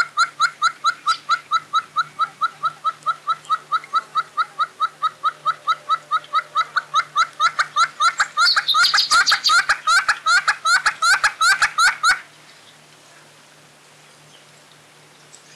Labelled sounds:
Western Red-billed Hornbill (Tockus kempi)
- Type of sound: song